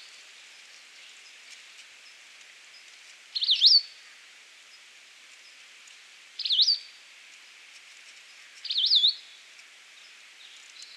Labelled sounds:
Protea Canary (Crithagra leucoptera)
- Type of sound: song